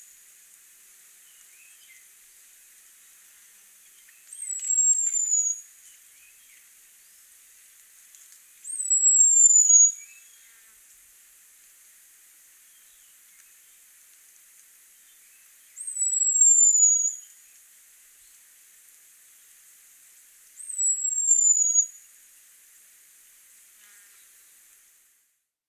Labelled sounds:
Maroon-belted Chat-Tyrant (Ochthoeca thoracica)
- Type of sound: call